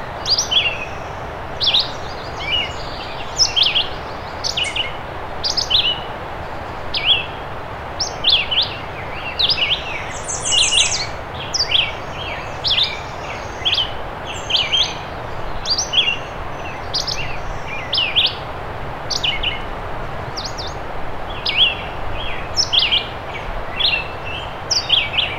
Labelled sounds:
Red-eyed Vireo (Vireo olivaceus)
- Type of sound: song